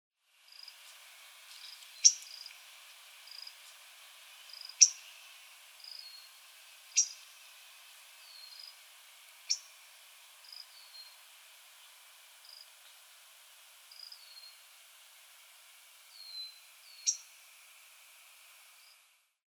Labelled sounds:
Northern Waterthrush (Parkesia noveboracensis)
- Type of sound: call
- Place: Sugarloaf Key, Monroe County, Florida, United States
- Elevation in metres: 0
- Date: 2012-05-27 11:49
- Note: in the mangroves